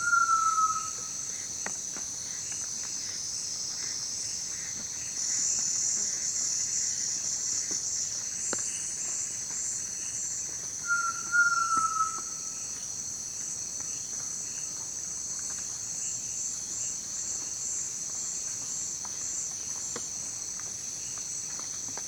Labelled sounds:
Ochre-striped Antpitta (Grallaria dignissima)
- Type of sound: song